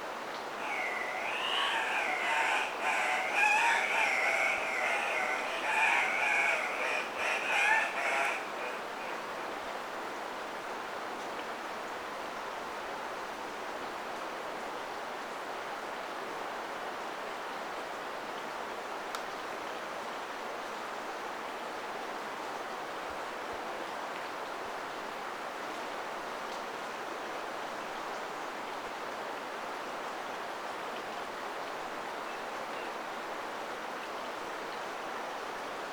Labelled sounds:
Andean Cock-of-the-rock (Rupicola peruvianus)
- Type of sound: song